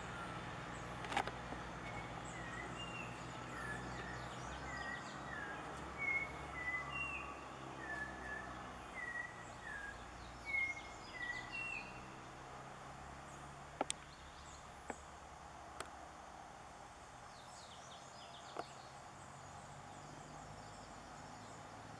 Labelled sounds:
Yellow-backed Oriole (Icterus chrysater)
- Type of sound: song